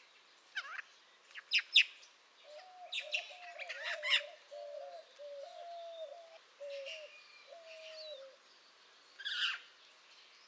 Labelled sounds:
White-fronted Amazon (Amazona albifrons)
- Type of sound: call